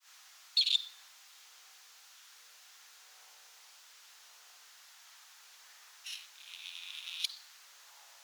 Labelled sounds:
Grey Partridge (Perdix perdix)
- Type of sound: song
- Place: Main-Kinzig-Kreis (near Hanau), Darmstadt, Hessen, Germany
- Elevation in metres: 140
- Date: 2019-02-15 19:00
- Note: high pass filter, from mono recording